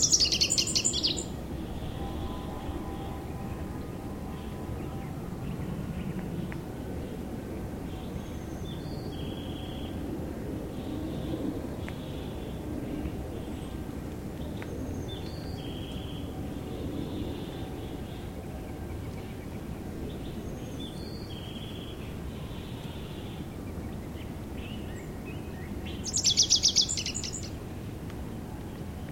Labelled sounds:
Rufous-crowned Sparrow (Aimophila ruficeps)
- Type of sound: song